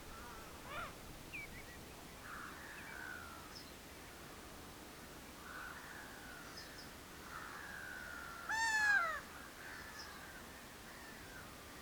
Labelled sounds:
Black-headed Gull (Chroicocephalus ridibundus)
- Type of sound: call